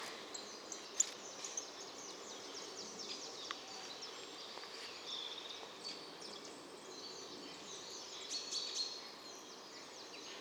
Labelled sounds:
Eurasian Nuthatch (Sitta europaea)
- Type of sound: flight call, tse
- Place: Ville-d'Avray, Hauts-de-Seine, Île-de-France, France
- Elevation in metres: 130
- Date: 2020-03-20 06:30